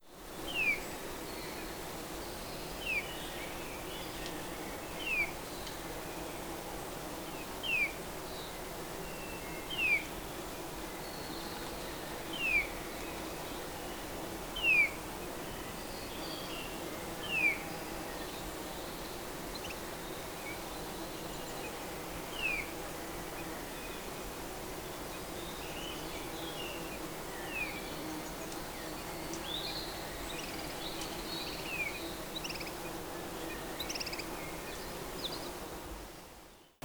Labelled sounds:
Azores Bullfinch (Pyrrhula murina)
- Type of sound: call
- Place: Azores, Portugal
- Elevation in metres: 500
- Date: 2015-07-04 15:30